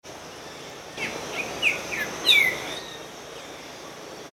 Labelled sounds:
Blue-grey Saltator (Saltator coerulescens)
- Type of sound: song
- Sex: male
- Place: Talauta, El Peñón, Cundinamarca, Colombia
- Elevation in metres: 1000
- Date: 2018-09-17 09:30
- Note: vocalizacion ligeramente editada en (Adobe Audition) para reducion de ruido y aumentar un poco el volumen, no se hicieron recortes